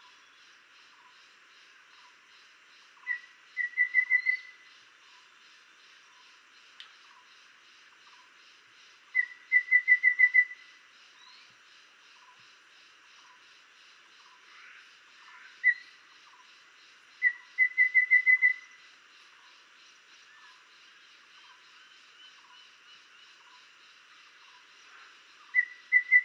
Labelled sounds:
Golden Babbler (Cyanoderma chrysaeum)
- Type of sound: song